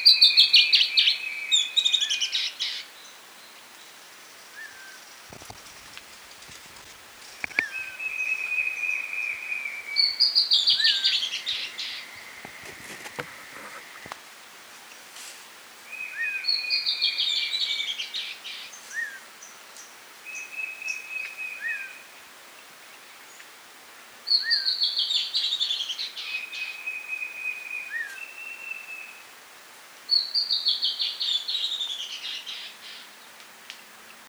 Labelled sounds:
Bertoni's Antbird (Drymophila rubricollis)